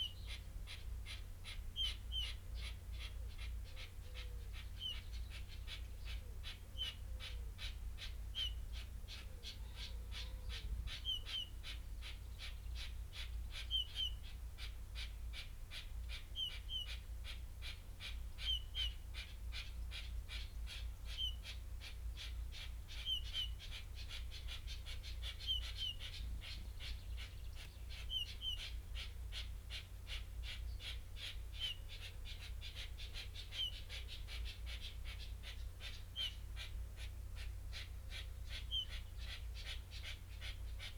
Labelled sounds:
Red-legged Partridge (Alectoris rufa)
- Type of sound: call